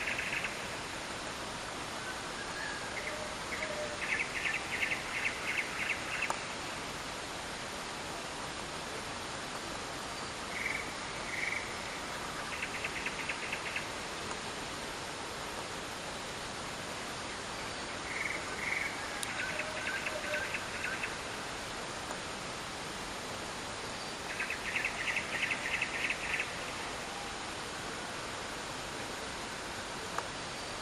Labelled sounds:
Thrush Nightingale (Luscinia luscinia)
- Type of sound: song